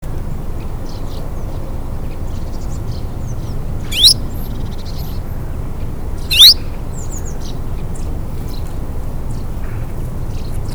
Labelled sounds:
Common Rosefinch (Carpodacus erythrinus)
- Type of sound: call
- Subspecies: erythrinus
- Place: Novocheboksarsk, gorod Novocheboksarsk, Chuvashia, Russian Federation
- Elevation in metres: 80
- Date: 2014-08-02 08:00